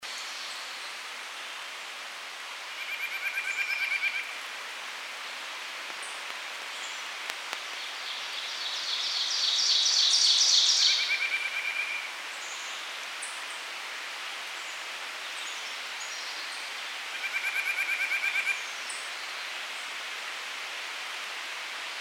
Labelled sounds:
White-breasted Nuthatch (Sitta carolinensis)
- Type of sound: song
- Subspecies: carolinensis
- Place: Middle Creek WMA, Lancaster Co., PA, United States
- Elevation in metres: 130
- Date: 2012-05-10 10:05
- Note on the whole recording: Response to playback from a male (same bird as XC101443) about 8-10m up on dead red maple stump in hardwood forest near reservoir. Windy